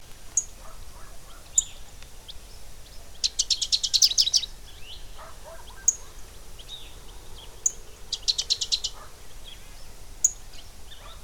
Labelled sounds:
Rufous-capped Warbler (Basileuterus rufifrons)
- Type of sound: call, song
- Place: Monte Alban, Oaxaca, Mexico
- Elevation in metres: 1500
- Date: 2001-03-13 06:30
- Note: ID certainty 100%. (Archiv. tape 122 side A track 9 seq. B)